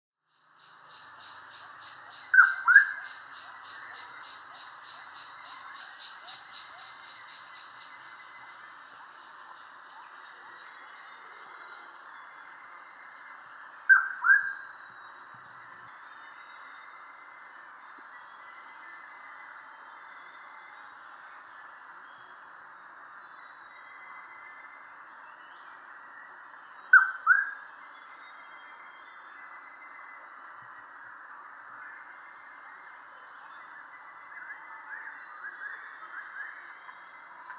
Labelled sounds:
Rusty-naped Pitta (Hydrornis oatesi)
- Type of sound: song
- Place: Bishop trail. Fraser's Hill (Bukit Fraser), Pahang, Malaysia
- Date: 2014-05-26 07:00